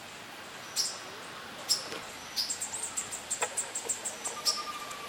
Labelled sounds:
Silver-beaked Tanager (Ramphocelus carbo)
- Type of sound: call
- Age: adult
- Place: Sítio Araras, Cláudia, Mato Grosso, Brazil
- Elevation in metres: 340
- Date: 2023-02-20 15:51
- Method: in the hand